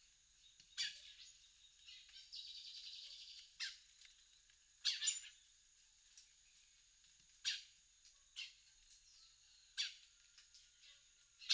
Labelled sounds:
White-throated Towhee (Melozone albicollis)
- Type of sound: song